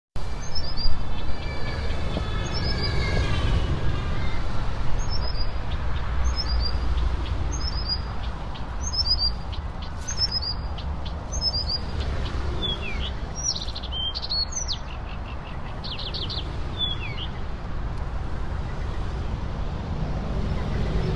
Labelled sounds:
Blyth's Reed Warbler (Acrocephalus dumetorum)
- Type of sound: song
- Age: adult
- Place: Waddinxveen, Waddinxveen, Zuid-Holland, Netherlands
- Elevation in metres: 0
- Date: 2021-06-16 05:15